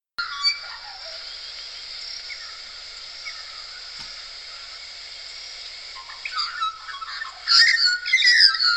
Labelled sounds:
Australian Magpie (Gymnorhina tibicen)
- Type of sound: song
- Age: adult
- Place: Yackandandah, Indigo Shire, Victoria, Australia
- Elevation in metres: 340
- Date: 2020-04-15 08:00